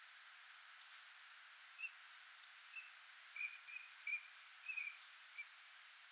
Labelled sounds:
Eurasian Teal (Anas crecca)
- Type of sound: call, flight call, nocturnal flight call
- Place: Uppsala, Sweden
- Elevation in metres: 10
- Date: 2021-04-21 01:00